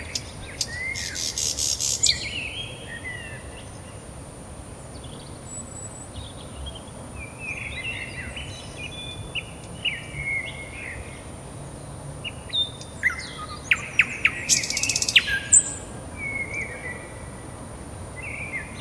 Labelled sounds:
Thrush Nightingale (Luscinia luscinia)
- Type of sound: song